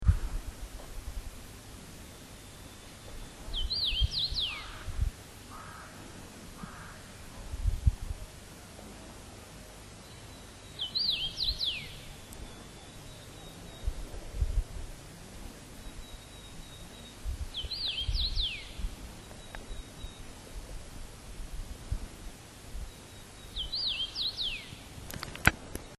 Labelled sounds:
Common Rosefinch (Carpodacus erythrinus)
- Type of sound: song
- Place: Penzhinsky District, Kamchatka Krai, Russian Federation
- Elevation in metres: 360
- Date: 2010-06-01 08:30